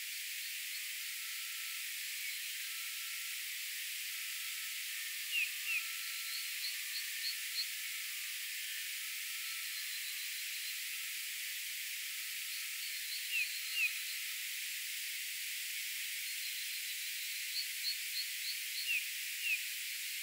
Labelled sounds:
Eurasian Bullfinch (Pyrrhula pyrrhula)